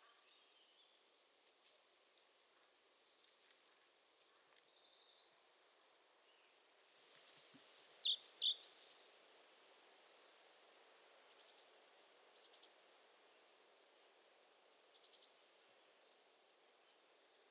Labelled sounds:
European Pied Flycatcher (Ficedula hypoleuca)
- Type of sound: song